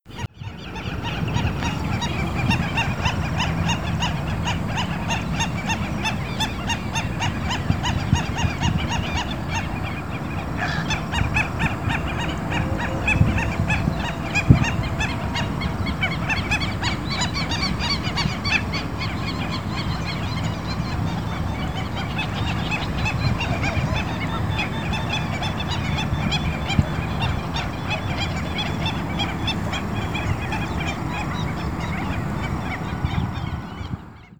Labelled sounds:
Black-necked Stilt (Himantopus mexicanus)
- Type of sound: song
- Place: Posadas, Capital, Misiónes, Argentina
- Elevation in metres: 90
- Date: 2017-08-12 10:00
- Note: Bandada de 8 individuos vocalizando en un sector de aguas someras del Arroyo Mártires de la Ciudad de Posadas en cercanías del nuevo tramo de la costanera (Norte Hospital Carrillo)